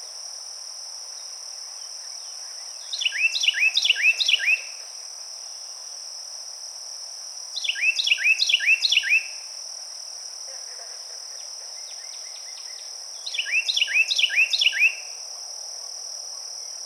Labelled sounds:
Carolina Wren (Thryothorus ludovicianus)
- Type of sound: song